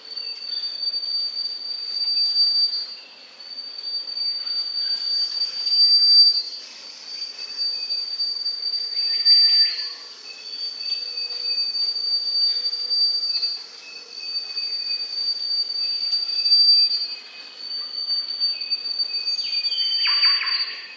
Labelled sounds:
Fernwren (Oreoscopus gutturalis)
- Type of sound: song